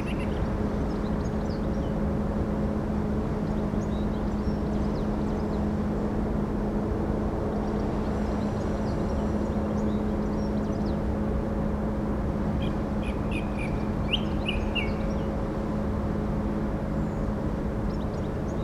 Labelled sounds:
Song Thrush (Turdus philomelos)
- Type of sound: song